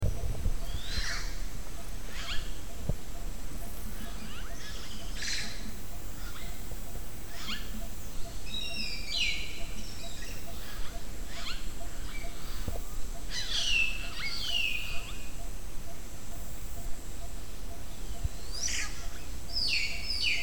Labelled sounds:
Southern Hill Myna (Gracula indica)
- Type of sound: call
- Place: Top Slip, Indira Gandhi National Park, Coimbatore, Tamil Nadu, India
- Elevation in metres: 751
- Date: 2010-01-18